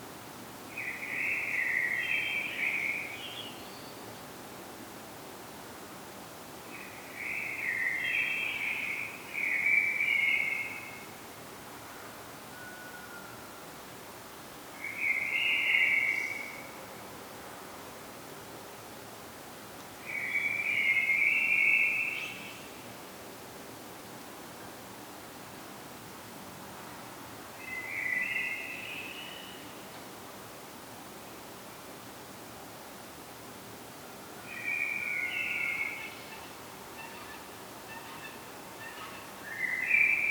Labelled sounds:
Common Blackbird (Turdus merula)
- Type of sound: song